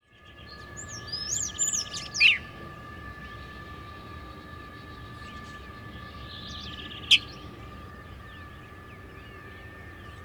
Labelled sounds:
Chalk-browed Mockingbird (Mimus saturninus)
- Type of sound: call
- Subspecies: frater
- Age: adult
- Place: Serra dos Cocais, Valinhos, São Paulo, Brazil
- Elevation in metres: 800
- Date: 2020-09-30 05:30